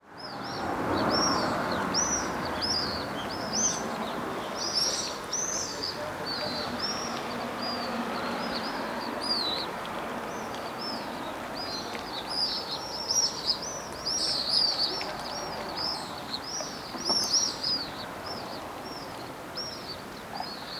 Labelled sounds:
Pallid Swift (Apus pallidus)
- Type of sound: flight call
- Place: Tavira (Porto de Pesca), Tavira, Faro, Portugal
- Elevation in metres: 0
- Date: 2022-06-18 20:19